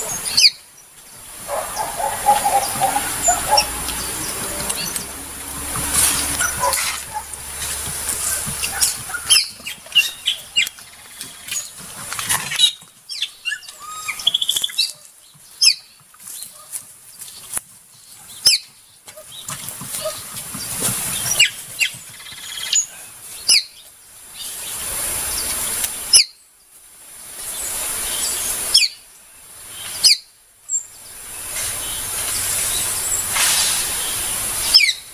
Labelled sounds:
Austral Blackbird (Curaeus curaeus)
- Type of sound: song